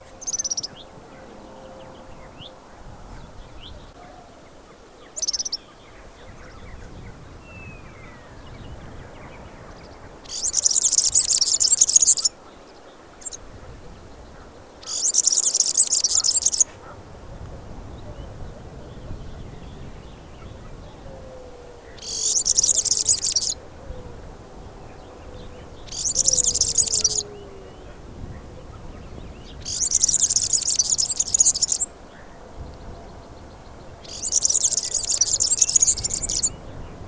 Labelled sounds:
European Serin (Serinus serinus)
- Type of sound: call, song
- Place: Province d’Ifrane, Meknès-Tafilalet, Morocco
- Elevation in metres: 1500
- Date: 2016-04-02 07:00